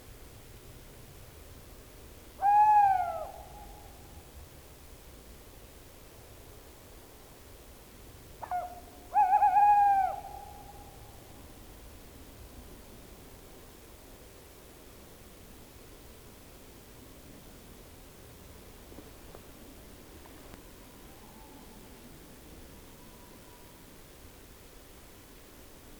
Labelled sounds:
Tawny Owl (Strix aluco)
- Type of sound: song
- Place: Honnelles, Hainaut, Région wallonne, Belgium
- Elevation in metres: 80
- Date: 2016-02-13 22:00
- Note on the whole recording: Telinga Pro 5